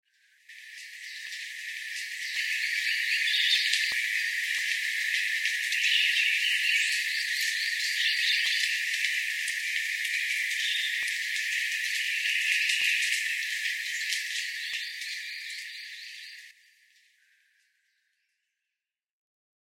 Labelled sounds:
Brown-backed Parrotlet (Touit melanonotus)
- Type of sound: call
- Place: RPPN Solo Sagrado, São Paulo - SP, Brazil
- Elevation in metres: 760
- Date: 2010-09-21 08:45